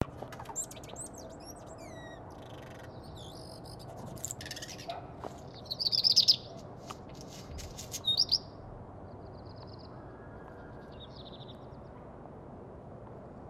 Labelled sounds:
Black Redstart (Phoenicurus ochruros)
- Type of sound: song
- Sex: male
- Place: Rozvadiv, Mykolaivs'kyi district, L'vivs'ka oblast, Ukraine
- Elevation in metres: 260
- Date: 2020-04-27 20:30